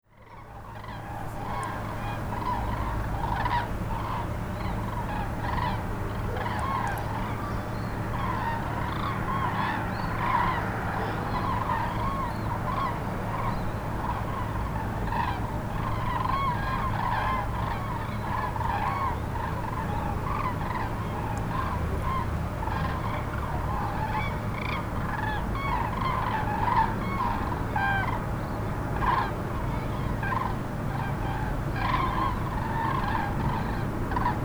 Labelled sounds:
Common Crane (Grus grus)
- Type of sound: flight call
- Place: Walheim, Baden-Württemberg, Germany
- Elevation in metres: 180
- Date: 2014-11-13